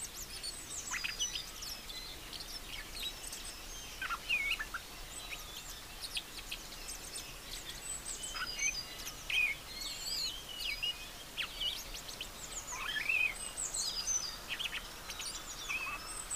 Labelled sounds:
Song Thrush (Turdus philomelos)
- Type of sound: subsong